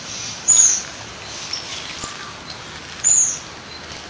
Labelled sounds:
Variegated Flycatcher (Empidonomus varius)
- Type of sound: song
- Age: adult
- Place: Setor Samambaia, mata seca, perto da UFG-Agronomia, Goiânia-Goiás, Brazil
- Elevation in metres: 750
- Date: 2019-12-03 17:20